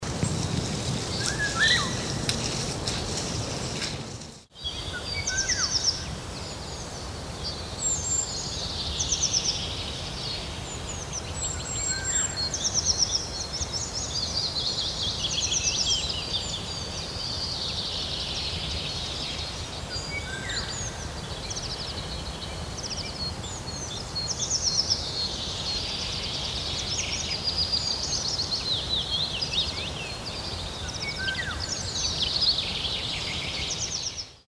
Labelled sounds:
Eurasian Golden Oriole (Oriolus oriolus)
- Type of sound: song
- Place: Als Sønderskov, Denmark
- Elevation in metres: 15
- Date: 1983-05-07
- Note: Tape ref. 1A 27-65